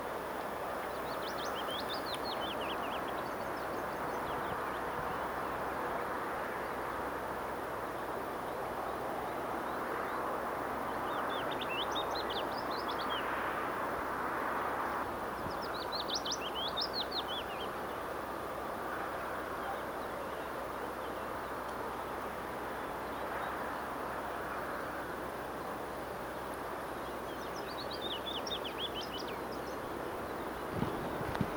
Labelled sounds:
Willow Warbler (Phylloscopus trochilus)
- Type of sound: song
- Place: Saint-Rambert-d'Albon, Drôme, Auvergne-Rhône-Alpes, France
- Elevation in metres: 160
- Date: 2020-04-13 09:30